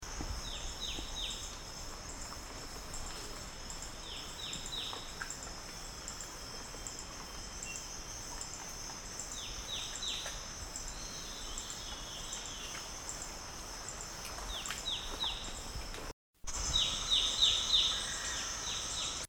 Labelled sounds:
White-faced Robin (Tregellasia leucops)
- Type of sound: song
- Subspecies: albifacies
- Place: Varirata National Park, Central Province, Papua New Guinea
- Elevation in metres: 750
- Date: 1996-08-19
- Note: Last song after playback. Reference: NG6-7: 1:36:00-1:36:30, 1:36:50